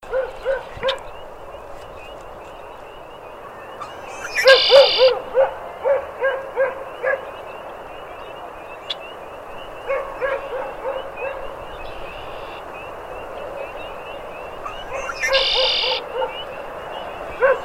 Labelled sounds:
Red-winged Blackbird (Agelaius phoeniceus)
- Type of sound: call, song, song - call
- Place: North Deerfield Meadows, Deerfield, MA, United States
- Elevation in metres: 500
- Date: 2011-04-11